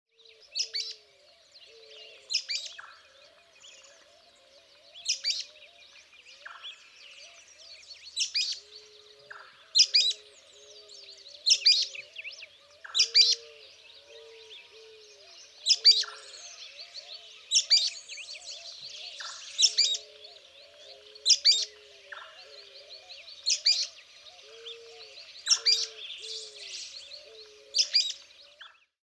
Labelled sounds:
Sooty-fronted Spinetail (Synallaxis frontalis)
- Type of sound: song
- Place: North-east of La Para, Mar Chiquita, Córdoba, Argentina
- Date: 2013-10-29 07:00